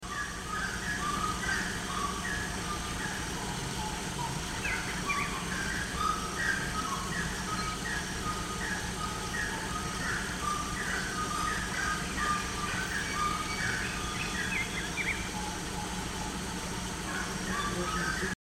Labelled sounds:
Grey-cowled Wood Rail (Aramides cajaneus)
- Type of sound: call
- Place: Cano Abujene - Delta Amacuro, Venezuela
- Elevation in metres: 20
- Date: 2013-01-08 07:30
- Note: bird calling from a certain distant at Cano Abujene - recorded from a boat